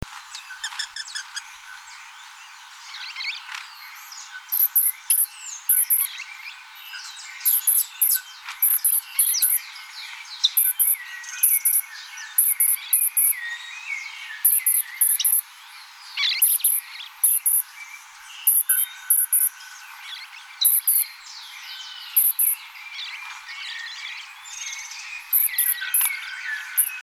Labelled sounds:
Black Jacobin (Florisuga fusca)
- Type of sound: flight call, song
- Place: São Luiz do Paraitinga, São Paulo, Brazil
- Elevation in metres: 1000
- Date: 2011-11-02 11:30